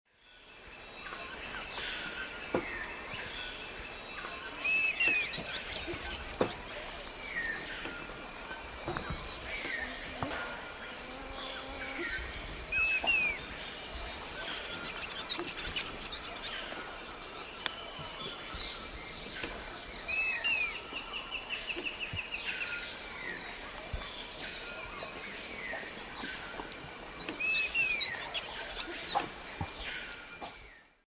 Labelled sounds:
Swallow Tanager (Tersina viridis)
- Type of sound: call, song
- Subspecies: occidentalis
- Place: Loreto: between Iquitos and mouth of Río Napo, Peru
- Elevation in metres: 100